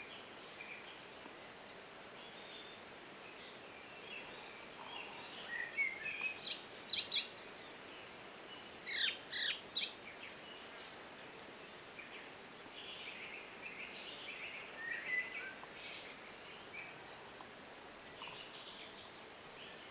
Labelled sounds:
Icterine Warbler (Hippolais icterina)
- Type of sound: song